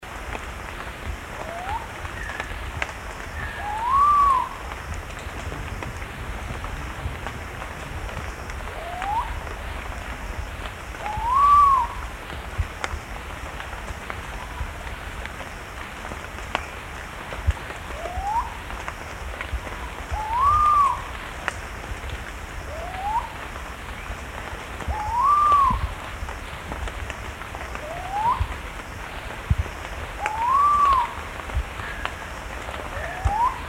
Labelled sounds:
Crested Cuckoo-Dove (Reinwardtoena crassirostris)
- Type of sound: song
- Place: Solomon Islands Baranaigasi Ridge, Makira, Solomon Islands
- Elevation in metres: 900
- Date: 2006-11-29 06:20